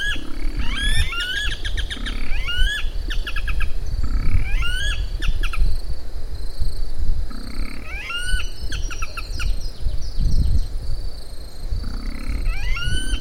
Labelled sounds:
Blackish Rail (Pardirallus nigricans)
- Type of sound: song